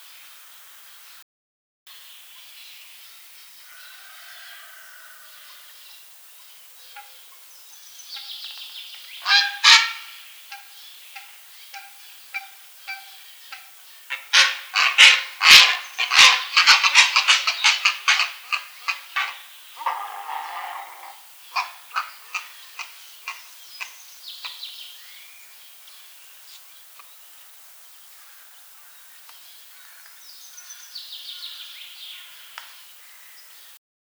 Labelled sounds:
Grey Heron (Ardea cinerea)
- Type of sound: call